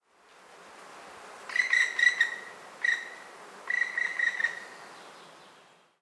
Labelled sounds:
Black Woodpecker (Dryocopus martius)
- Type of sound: flight call
- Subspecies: martius
- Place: Saint-Julien-en-Beauchêne, Hautes-Alpes, Provence-Alpes-Côte d'Azur, France
- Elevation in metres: 1300
- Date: 2015-07-17 18:30
- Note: High-pass filter (750Hz, 6dB)